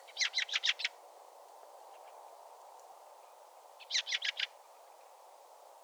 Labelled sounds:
Fieldfare (Turdus pilaris)
- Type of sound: flight call
- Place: Kåddis, Umeå, Västerbottens län, Sweden
- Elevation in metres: 60
- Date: 2017-10-22 09:00